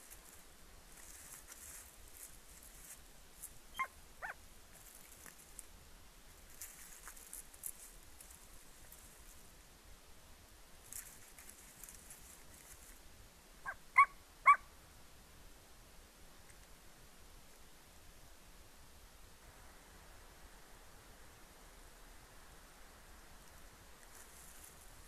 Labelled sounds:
Golden Eagle (Aquila chrysaetos)
- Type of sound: call